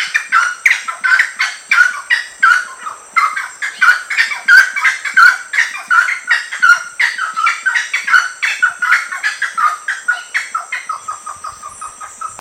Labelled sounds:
Brown Wood Rail (Aramides wolfi)
- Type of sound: song